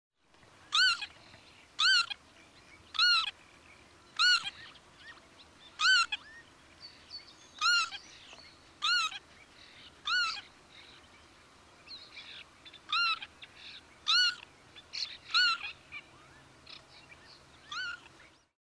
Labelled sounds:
Northern Lapwing (Vanellus vanellus)
- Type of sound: call
- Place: Scherpenisse, Tholen, Zeeland, Netherlands
- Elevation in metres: 0
- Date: 2019-05-23 09:00
- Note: Call in flight of a single bird